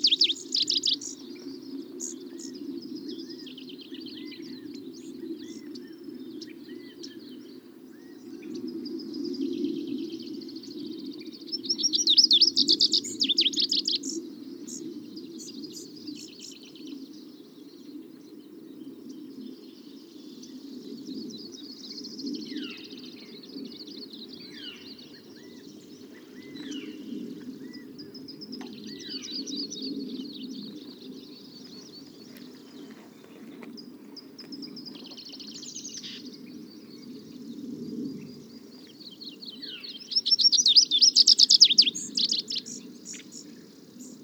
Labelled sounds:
Rufous-crowned Sparrow (Aimophila ruficeps)
- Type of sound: song